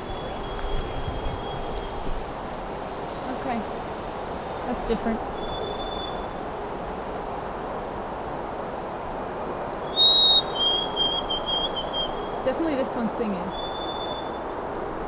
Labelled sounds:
White-throated Sparrow (Zonotrichia albicollis)
- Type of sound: song